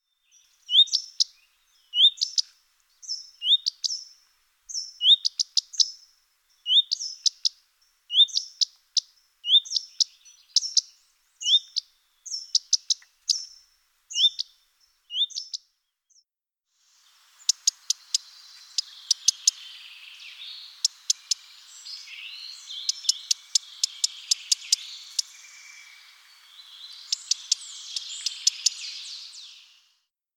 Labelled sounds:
Common Redstart (Phoenicurus phoenicurus)
- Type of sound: alarm call, call
- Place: Chassey, Côte-d'Or, Bourgogne-Franche-Comté, France
- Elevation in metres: 311
- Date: 2020-04-28 09:30